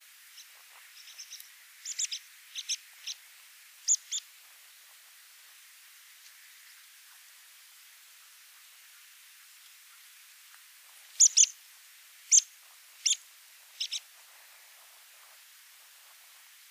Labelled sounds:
Water Pipit (Anthus spinoletta)
- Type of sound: call
- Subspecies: blakistoni
- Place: Ili-Alatau national park, Almaty province, Kazakhstan
- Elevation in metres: 2400
- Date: 2014-05-17 14:30
- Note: calls of c 5 birds